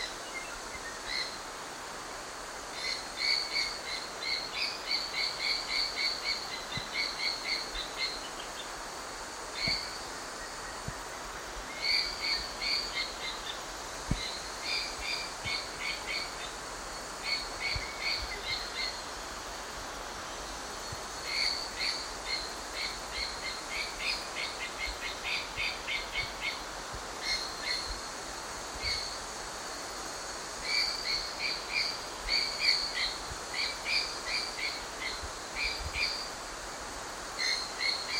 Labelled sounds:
White-eared Barbet (Stactolaema leucotis)
- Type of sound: song
- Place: Amani Mountain Reserve, Tanga, Tanzania
- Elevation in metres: 1100
- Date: 2019-04-05 10:00
- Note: not sure if it is the song or the call